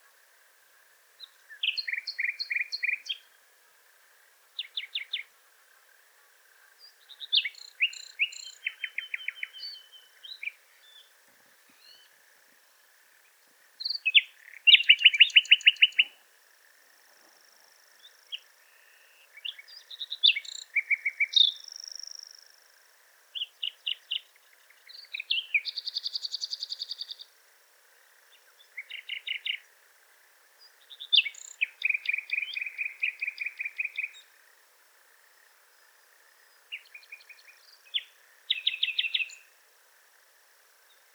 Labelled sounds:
Common Nightingale (Luscinia megarhynchos)
- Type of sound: song